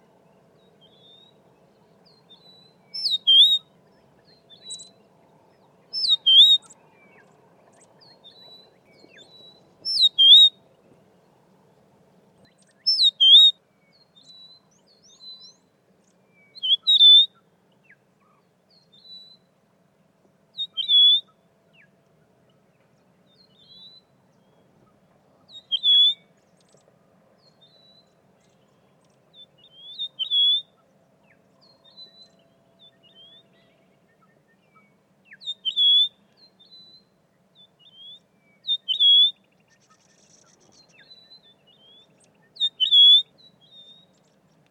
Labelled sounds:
Rufous-naped Lark (Mirafra africana)
- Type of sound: song